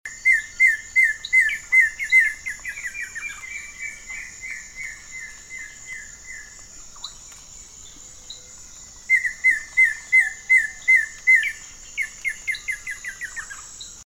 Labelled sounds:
Goeldi's Antbird (Percnostola goeldii)
- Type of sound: duet, song
- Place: Pantiacolla Lodge, Manu, Madre de Dios, Peru
- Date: 2011-11-14 05:30
- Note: Two males singing to each other in bamboo at start of Capybara trail, with at least one female present as well